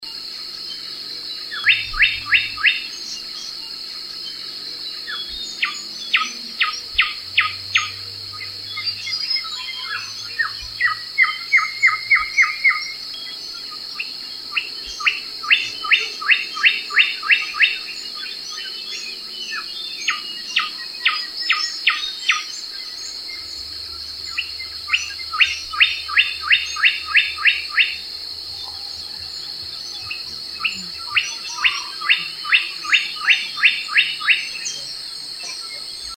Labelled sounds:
Rusty-breasted Whistler (Pachycephala fulvotincta)
- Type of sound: song
- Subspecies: fulviventris
- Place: Sumba - forest patch km 51, Indonesia
- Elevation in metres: 650
- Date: 2015-06-15 08:30